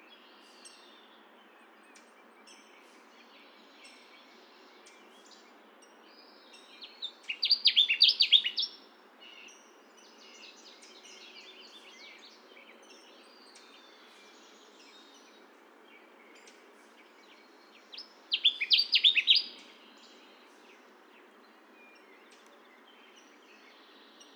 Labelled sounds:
Connecticut Warbler (Oporornis agilis)
- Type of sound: song